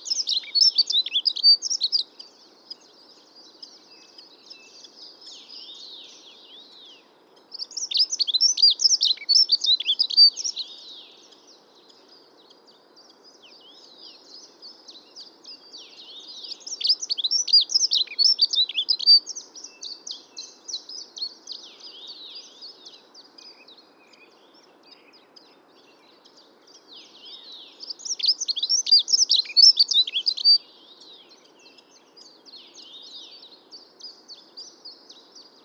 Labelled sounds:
Dunnock (Prunella modularis)
- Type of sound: song